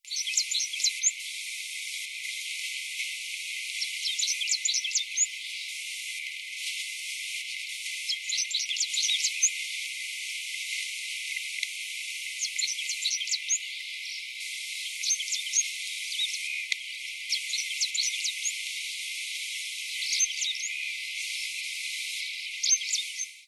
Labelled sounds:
Correndera Pipit (Anthus correndera)
- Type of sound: song
- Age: adult
- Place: Pichilemu, Cardenal Caro, O'Higgins, Chile
- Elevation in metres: 10
- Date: 2019-07-23 12:30